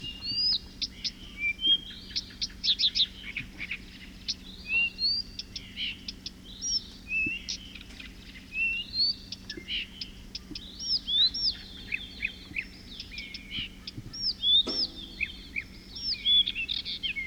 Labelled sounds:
Blyth's Reed Warbler (Acrocephalus dumetorum)
- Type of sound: song
- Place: Gotland, Gotlands län, Sweden
- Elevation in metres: 10
- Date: 2020-06-09 01:00